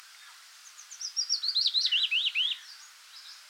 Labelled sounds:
Willow Warbler (Phylloscopus trochilus)
- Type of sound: song
- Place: Vorpommern-Greifswald (near Bugewitz), Mecklenburg-Vorpommern, Germany
- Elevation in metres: 0
- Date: 2022-06-09 17:00